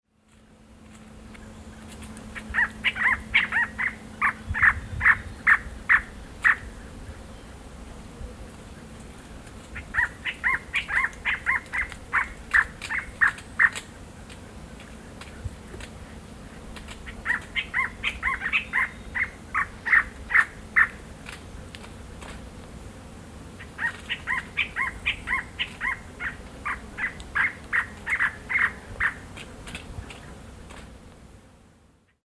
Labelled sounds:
Jet Antbird (Cercomacra nigricans)
- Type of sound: duet
- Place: Los Ríos: Jauneche, Ecuador
- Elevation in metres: 70
- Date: 1997-09-15